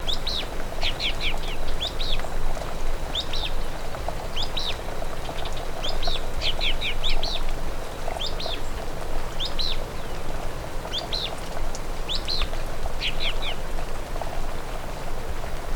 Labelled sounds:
Pale-breasted Spinetail (Synallaxis albescens)
- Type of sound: song
- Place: Mojos, Madidi NP, La Paz, Bolivia
- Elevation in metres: 1650
- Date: 2012-03-05 07:05
- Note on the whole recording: In low scrub in anthropogenic cerrado-like Andean savanna